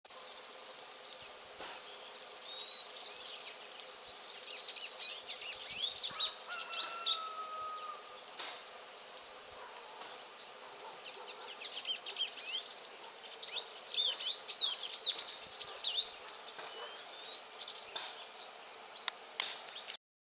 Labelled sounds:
Sayaca Tanager (Thraupis sayaca)
- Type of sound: song
- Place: Belo Oriente, Minas Gerais, Brazil
- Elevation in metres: 260
- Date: 2013-08-07 11:00